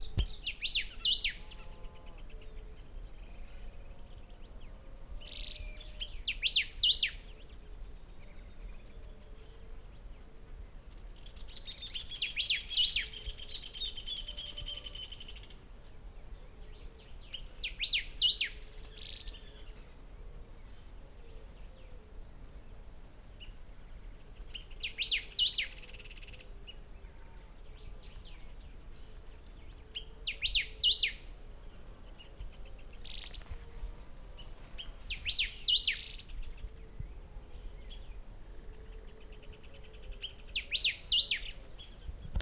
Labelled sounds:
Golden-billed Saltator (Saltator aurantiirostris)
- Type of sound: song
- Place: Federal, Entre Ríos, Argentina
- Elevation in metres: 60
- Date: 2020-03-15 09:00